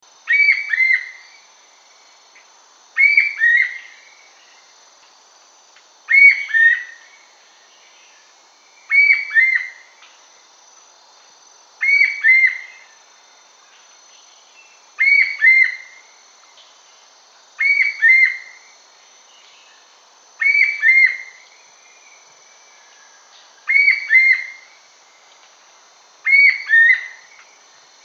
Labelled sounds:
Brown-winged Kingfisher (Pelargopsis amauroptera)
- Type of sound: song
- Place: Krabi, mangrove boardwalk, Thailand
- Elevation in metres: 0
- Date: 2012-03-17